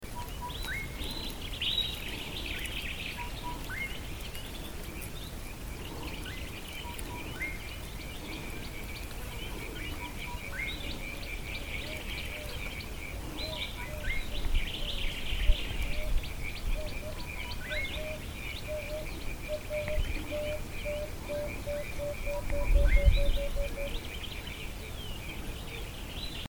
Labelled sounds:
Gorgeous Bushshrike (Telophorus viridis)
- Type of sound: Song
- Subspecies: quadricolor
- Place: Inhaca island, Mozambique
- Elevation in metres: 10
- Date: 2010-08-08 07:55